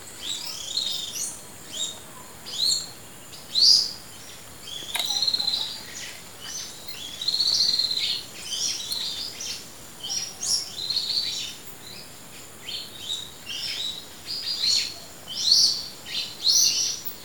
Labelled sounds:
Orange-eyed Flatbill (Tolmomyias traylori)
- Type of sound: alarm call, song
- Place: Finca el Escondite, Vereda la Joya, Villagarzón, Putumayo, Colombia
- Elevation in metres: 300
- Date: 2020-02-06 10:41